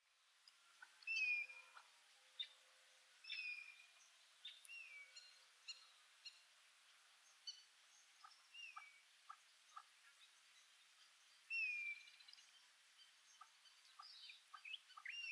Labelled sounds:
African Grey Hornbill (Lophoceros nasutus)
- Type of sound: call
- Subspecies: nasutus
- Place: Guereo, Thiès, Senegal
- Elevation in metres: 2
- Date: 2016-05-14 19:00
- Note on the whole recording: Several birds calling at dusk